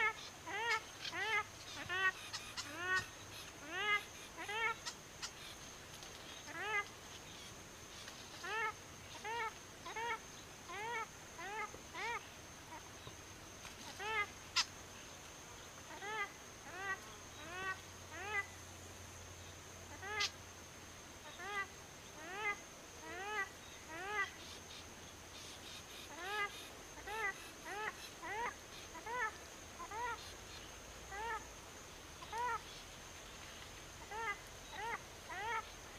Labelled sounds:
Western Swamphen (Porphyrio porphyrio)
- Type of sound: call